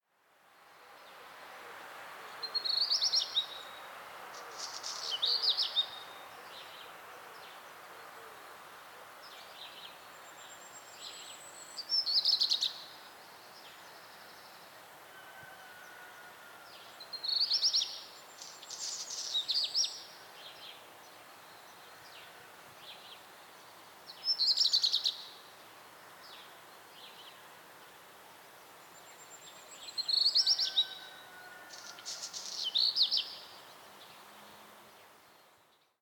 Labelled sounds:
Black Redstart (Phoenicurus ochruros)
- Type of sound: song
- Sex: male
- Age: adult
- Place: Berthelming, Moselle, Grand Est, France
- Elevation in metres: 240
- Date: 2020-04-26 07:36